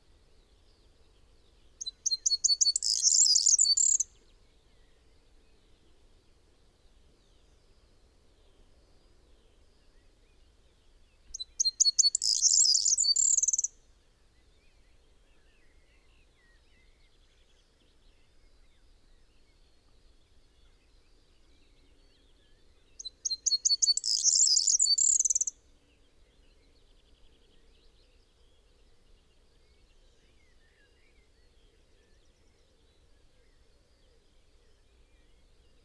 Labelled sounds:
Corn Bunting (Emberiza calandra)
- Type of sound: song